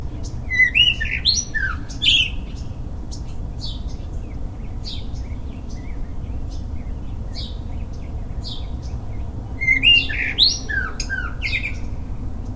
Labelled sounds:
Blue Mockingbird (Melanotis caerulescens)
- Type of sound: song
- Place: Mx, Distrito Federal, Lomas de Bezares, Calle Colina, Mexico
- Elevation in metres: 2400
- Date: 2014-02-16 08:30